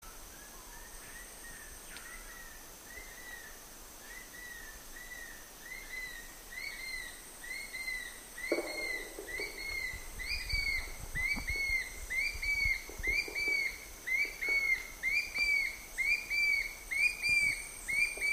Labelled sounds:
Citron-bellied Attila (Attila citriniventris)
- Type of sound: call, song
- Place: Sabanitas, Inirida, Guainia, Colombia
- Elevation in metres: 90
- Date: 2014-02-03 10:00
- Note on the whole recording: Agitated calls from bird near a nest. The calls grow progressively louder, then give way to the standard song